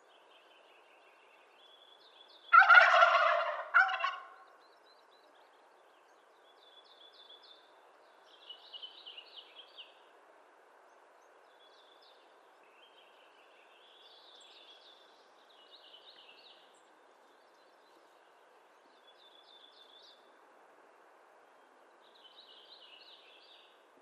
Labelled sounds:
Wild Turkey (Meleagris gallopavo)
- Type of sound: call